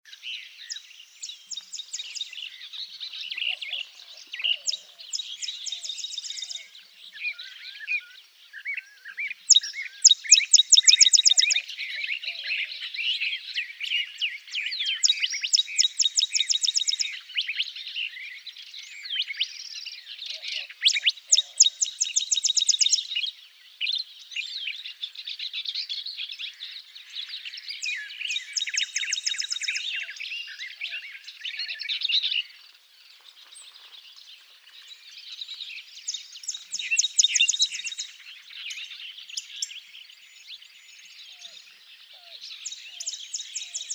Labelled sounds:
Rufous-winged Sparrow (Peucaea carpalis)
- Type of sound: song
- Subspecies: carpalis
- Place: Silver Creek, Perilla Mountains, Cochise County, Arizona, United States
- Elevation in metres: 1300
- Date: 2015-07-19 05:33
- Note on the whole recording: first of two recordings of this individual; near the edge of its range